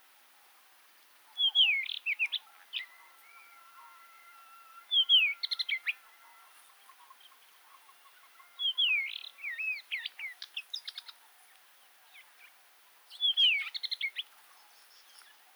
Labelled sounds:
Black Scrub Robin (Cercotrichas podobe)
- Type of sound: song